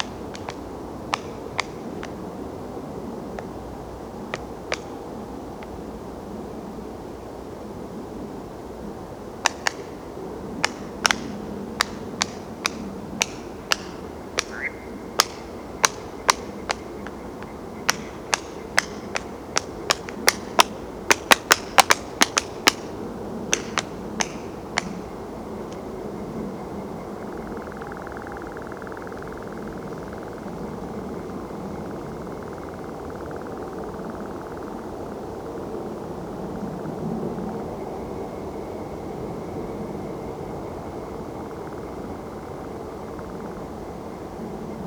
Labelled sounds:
European Nightjar (Caprimulgus europaeus)